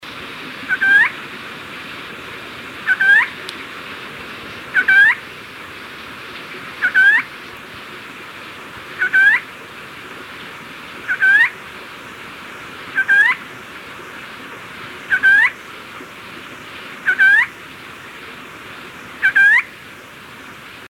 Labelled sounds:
Ruddy Foliage-gleaner (Clibanornis rubiginosus)
- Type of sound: song
- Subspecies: brunnescens
- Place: Zamora-Chinchipe: 3 km E Paquisha, Ecuador
- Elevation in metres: 980
- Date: 1990-09-24